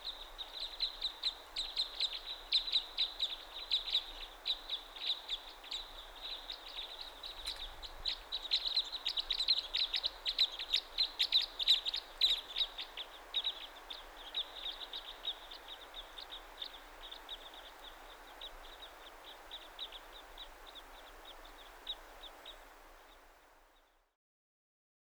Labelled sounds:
Red Crossbill (Loxia curvirostra)